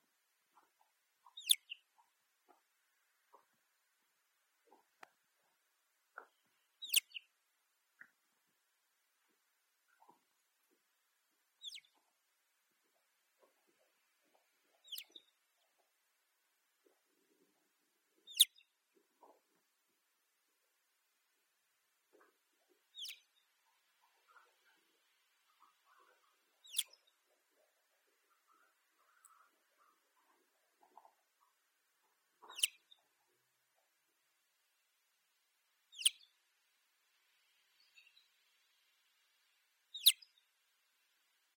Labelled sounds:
Alpine Chough (Pyrrhocorax graculus)
- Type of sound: call